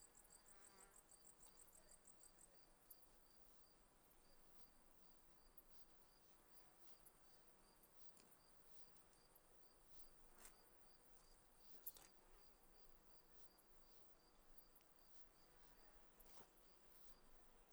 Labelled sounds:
Ornate Bright Bush-cricket (Poecilimon ornatus)
- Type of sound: calling song